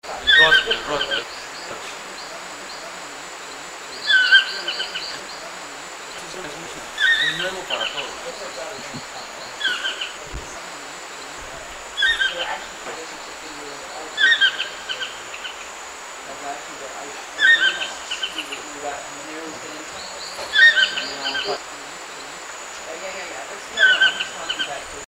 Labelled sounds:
Yellow-throated Toucan (Ramphastos ambiguus)
- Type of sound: song
- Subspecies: swainsonii
- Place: Bosque del Rio Tigre Lodge, Osa Peninsula, Costa Rica
- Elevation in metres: 100
- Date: 2012-07-02
- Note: human voices in the background